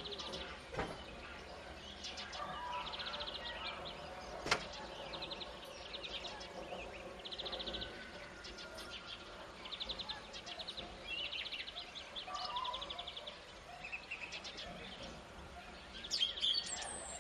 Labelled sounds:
Song Thrush (Turdus philomelos)
- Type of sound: song